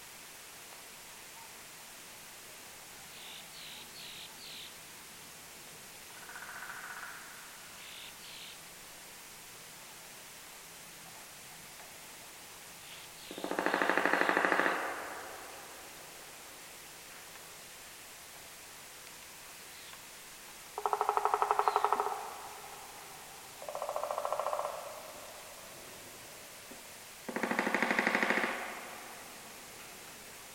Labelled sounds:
Eurasian Three-toed Woodpecker (Picoides tridactylus)
- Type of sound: song